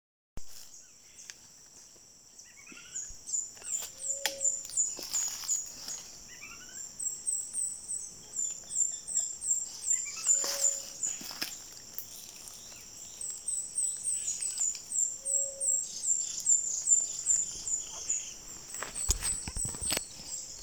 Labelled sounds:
Speckled Spinetail (Cranioleuca gutturata)
- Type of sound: song
- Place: Bocas del Uwa, Cumaribo, Vichada, Colombia
- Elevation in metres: 130
- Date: 2021-03-07 09:00